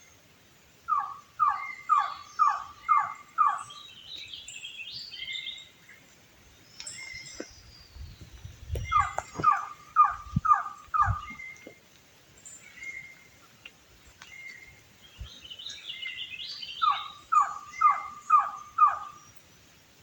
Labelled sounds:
Mountain Trogon (Trogon mexicanus)
- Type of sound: song
- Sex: male
- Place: Banderilla, Banderilla, Veracruz, Mexico
- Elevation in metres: 1600
- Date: 2021-05-09 11:30